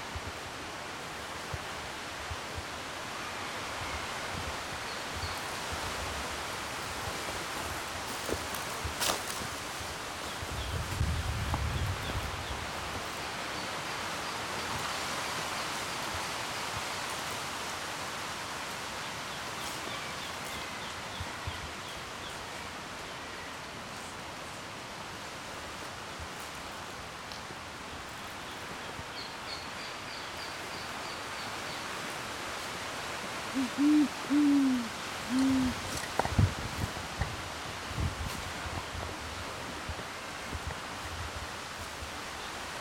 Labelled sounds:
Great Horned Owl (Bubo virginianus)
- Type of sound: song